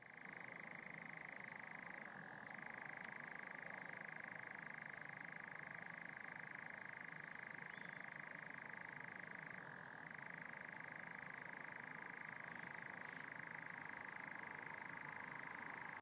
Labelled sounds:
European Nightjar (Caprimulgus europaeus)
- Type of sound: song
- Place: Hart District, Hampshire, England, United Kingdom
- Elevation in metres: 70
- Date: 2017-06-16 00:00
- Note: Male churring intermittently, changing song perches by flying in between. Flight perches circa 100 metres apart in a triangle